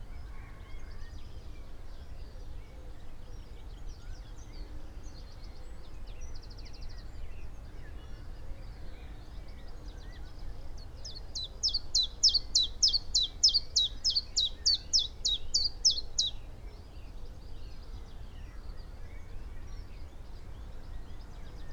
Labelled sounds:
Common Chiffchaff (Phylloscopus collybita)